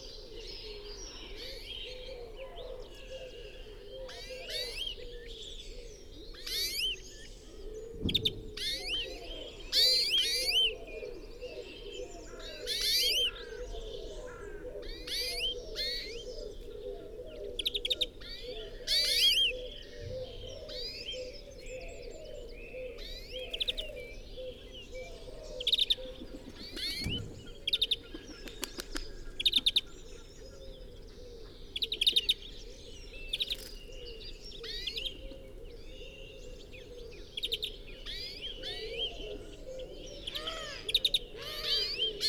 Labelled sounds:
European Greenfinch (Chloris chloris)
- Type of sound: call